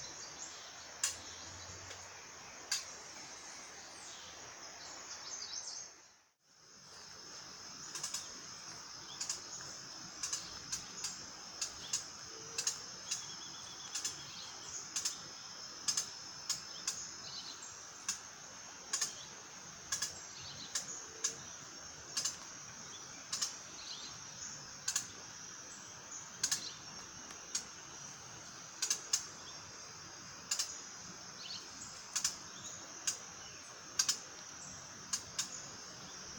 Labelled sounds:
Rufous-and-white Wren (Thryophilus rufalbus)
- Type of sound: call